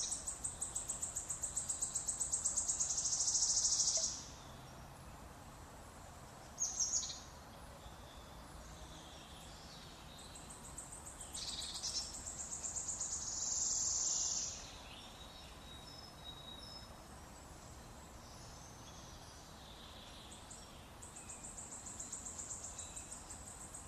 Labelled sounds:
Wood Warbler (Phylloscopus sibilatrix)